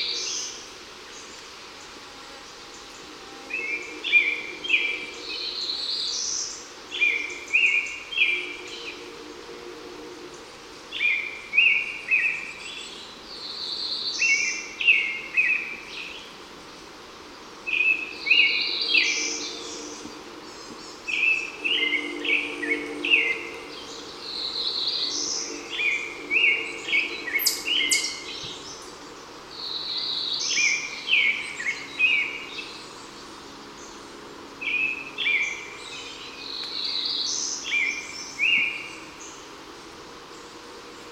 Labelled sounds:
Cerulean Warbler (Setophaga cerulea)
- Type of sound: song